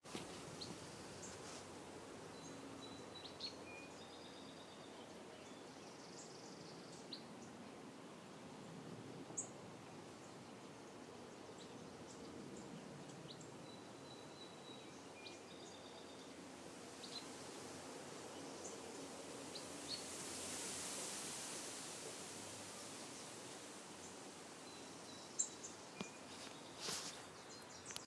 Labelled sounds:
American Dusky Flycatcher (Empidonax oberholseri)
- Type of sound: call
- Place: Paulik Neighbourhood Park (near Richmond), Greater Vancouver, British Columbia, Canada
- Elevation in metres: 0
- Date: 2020-05-06 10:00